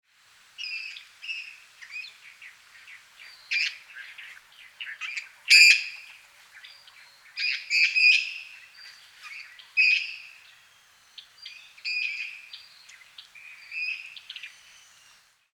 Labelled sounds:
Brown-necked Parrot (Poicephalus fuscicollis)
- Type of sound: flight call
- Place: Samala Camp, Manu Gate North Luangwa NP, Northern Province, Zambia
- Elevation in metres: 1200
- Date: 2021-03-07 00:00